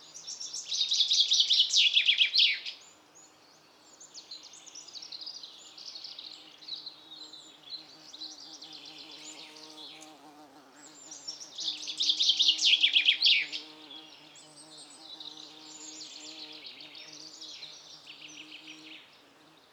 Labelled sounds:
Common Chaffinch (Fringilla coelebs)